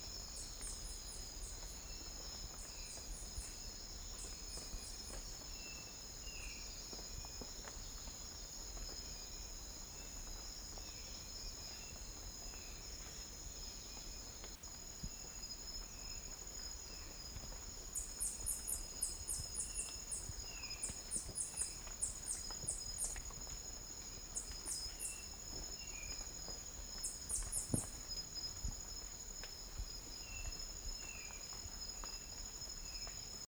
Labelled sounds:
Purple-chested Hummingbird (Polyerata rosenbergi)
- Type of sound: song